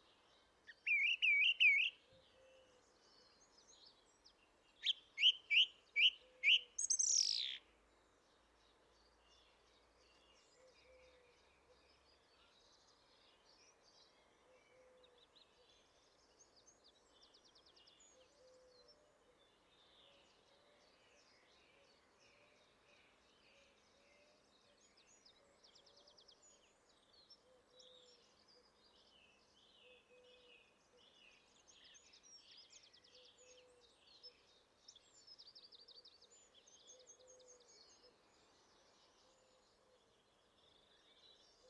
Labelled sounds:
Song Thrush (Turdus philomelos)